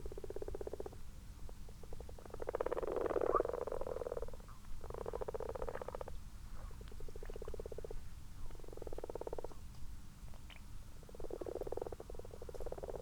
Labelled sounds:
Common Frog (Rana temporaria)
- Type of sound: advertisement call